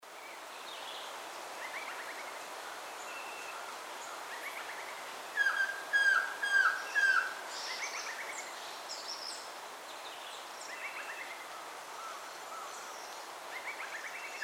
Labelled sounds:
Collared Trogon (Trogon collaris)
- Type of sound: song
- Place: Sendero Urapanera (SFF Otun/Quimbaya), corregimiento La Florida, Pereira, Risaralda, Colombia
- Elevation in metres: 1700
- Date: 1999-03-20 10:23